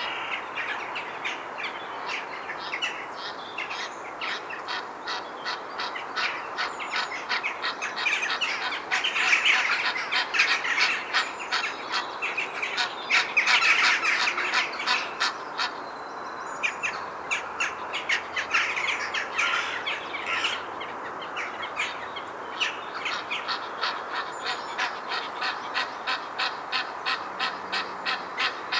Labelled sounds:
Egyptian Goose (Alopochen aegyptiaca)